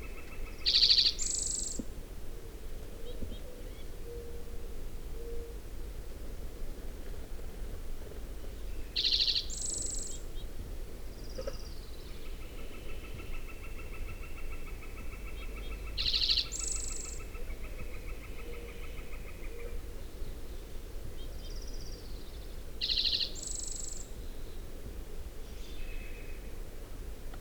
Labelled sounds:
Spotted Towhee (Pipilo maculatus)
- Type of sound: song